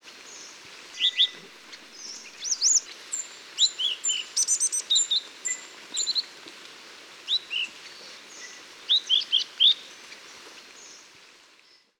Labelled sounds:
Grey-chinned Minivet (Pericrocotus solaris)
- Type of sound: alarm call
- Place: Mang Canh, Kon Tum Province, Vietnam
- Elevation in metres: 1200
- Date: 2013-01-09 15:00
- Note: Alarm for playback of Collared Owlet